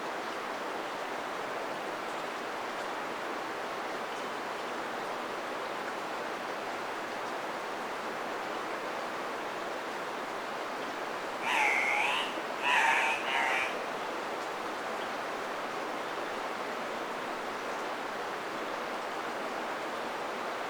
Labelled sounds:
Andean Cock-of-the-rock (Rupicola peruvianus)
- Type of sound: song